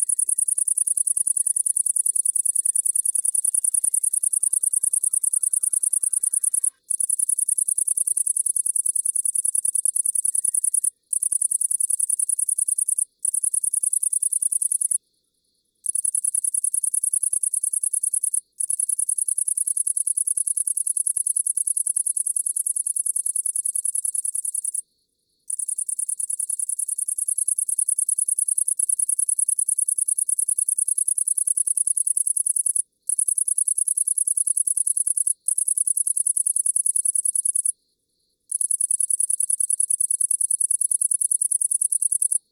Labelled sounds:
Great Green Bush-cricket (Tettigonia viridissima)
- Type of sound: calling song